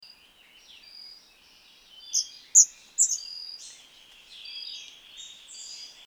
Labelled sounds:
Roraiman Flycatcher (Myiophobus roraimae)
- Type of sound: song
- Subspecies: rufipennis
- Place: Tepui Trail, Cabañas Yankuam, Zamora-Chinchipe, Ecuador
- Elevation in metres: 1800
- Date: 2013-01-30 06:00